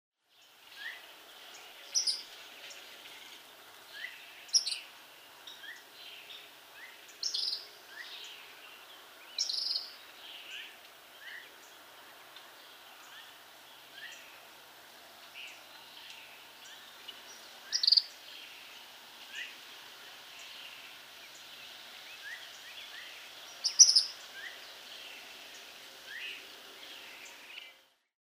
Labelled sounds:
Tropical Kingbird (Tyrannus melancholicus)
- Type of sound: call
- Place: by bridge on Bridge Road, Tubac, Arizona, United States
- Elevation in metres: 950
- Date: 2015-05-06 07:10